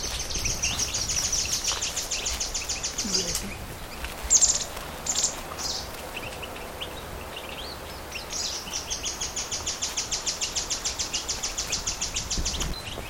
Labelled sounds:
Velvet-fronted Nuthatch (Sitta frontalis)
- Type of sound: song
- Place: Horton Plains, Sri Lanka
- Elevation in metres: 2100
- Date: 2014-12-13 08:00
- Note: While still foggy up at the top